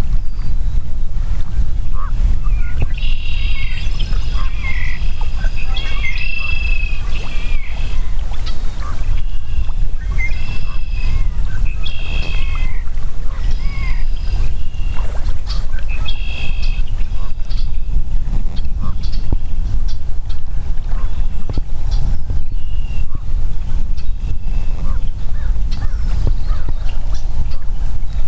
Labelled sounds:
Horned Grebe (Podiceps auritus)
- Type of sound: Multiple vocalizations by courting couple